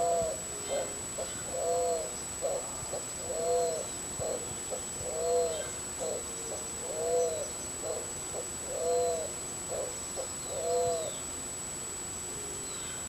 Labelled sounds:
Spot-winged Pigeon (Patagioenas maculosa)
- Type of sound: song